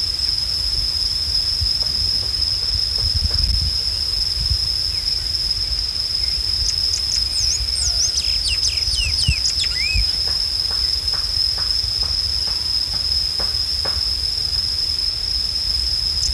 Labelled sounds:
Black-billed Seed Finch (Sporophila atrirostris)